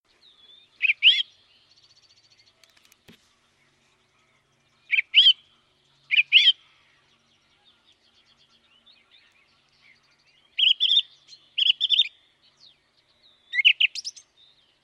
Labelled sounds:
Song Thrush (Turdus philomelos)
- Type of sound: song
- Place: Hjälstaviken, Enköping, Sweden
- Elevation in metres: 0
- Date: 2015-04-25 00:00
- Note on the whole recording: SNR 64dB(ISO/ITU) Obs på Artportalen